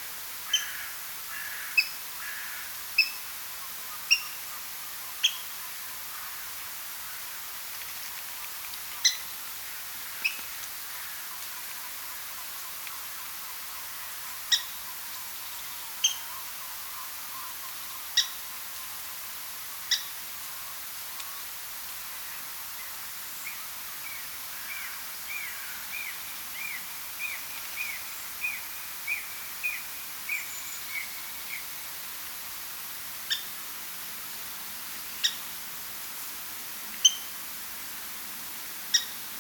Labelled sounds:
Water Rail (Rallus aquaticus)
- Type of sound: call